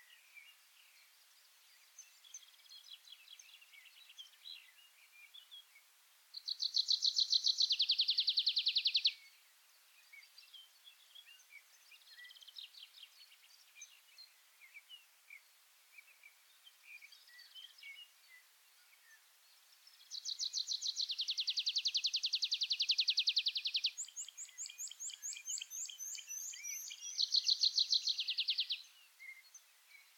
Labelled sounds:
Tree Pipit (Anthus trivialis)
- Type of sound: song